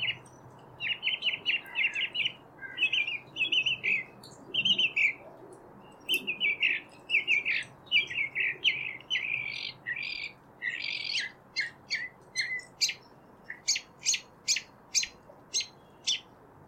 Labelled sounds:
Northern Mockingbird (Mimus polyglottos)
- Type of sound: song